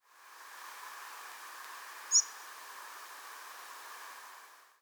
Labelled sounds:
Spotted Flycatcher (Muscicapa striata)
- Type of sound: nocturnal flight call
- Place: Hampden Park, East Sussex, United Kingdom
- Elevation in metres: 20
- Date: 2023-09-04 23:30